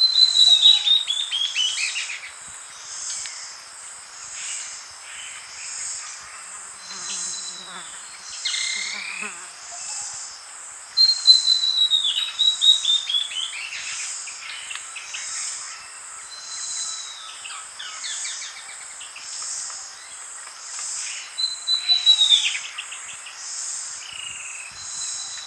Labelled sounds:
Southern Chestnut-tailed Antbird (Sciaphylax hemimelaena)
- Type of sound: song